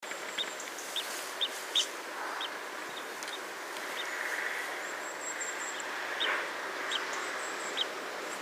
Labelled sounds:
Parrot Crossbill (Loxia pytyopsittacus)
- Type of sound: flight call
- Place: Fonteinsnol, Den Burg Texel, Texel, North Holland, Netherlands
- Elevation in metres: 10
- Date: 2013-10-14 10:30
- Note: Flight call of migrant